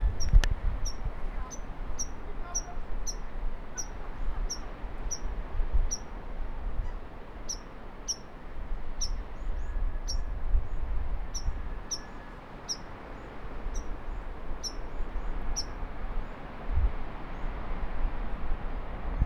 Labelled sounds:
European Rock Pipit (Anthus petrosus)
- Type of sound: alarm call
- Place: Goksøyr ytre, Herøy, Møre og Romsdal, Norway
- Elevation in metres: 30
- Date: 2017-06-17 15:00